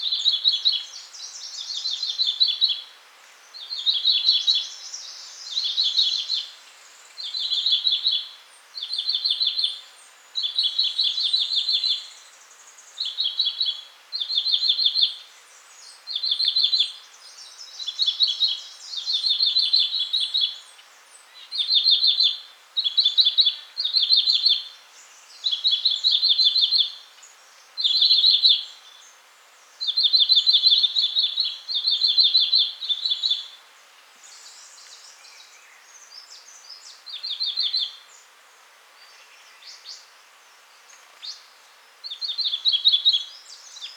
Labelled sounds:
Green Shrike-babbler (Pteruthius xanthochlorus)
- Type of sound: song